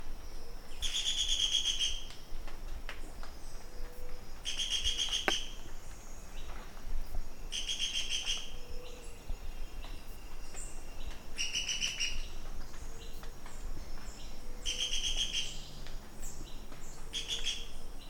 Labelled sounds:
Scale-crested Pygmy Tyrant (Lophotriccus pileatus)
- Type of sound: call
- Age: adult
- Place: Milpe Bird Sanctuary MCF., Ecuador
- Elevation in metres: 1200
- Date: 2022-08-02 10:30